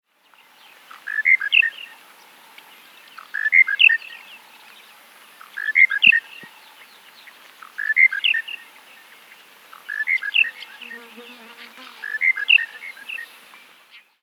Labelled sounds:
Monotonous Lark (Mirafra passerina)
- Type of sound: song
- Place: Vaalkop Dam, Bird Sanctuary section, North West, South Africa
- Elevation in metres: 1000
- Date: 2016-12-24 07:30
- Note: Several birds were calling in close proximity. Song also given in a short parachuting display flight